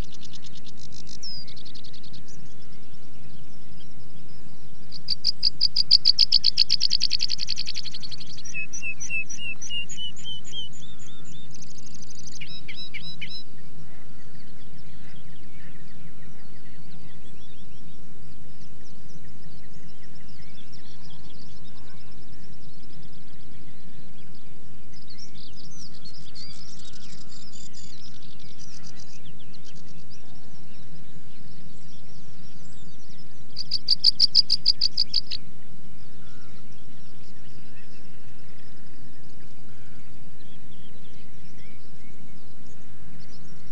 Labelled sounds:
Meadow Pipit (Anthus pratensis)
- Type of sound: song